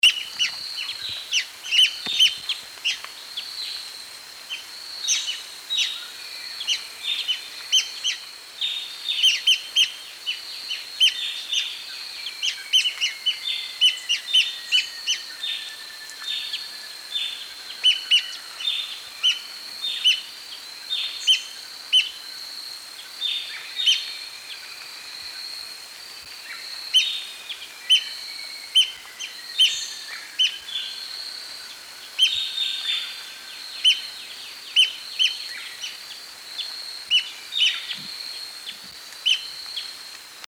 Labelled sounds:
Ferruginous Antbird (Drymophila ferruginea)
- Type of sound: call
- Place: Ubatuba, SP. Folha Seca, Brazil
- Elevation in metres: 10
- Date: 1995-07-21 07:30